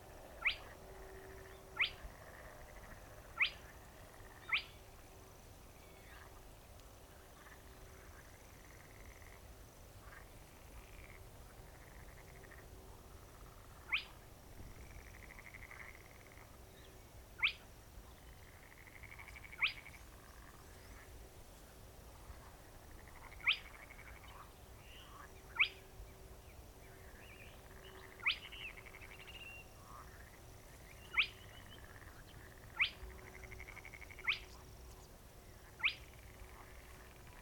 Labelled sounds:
Spotted Crake (Porzana porzana)
- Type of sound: song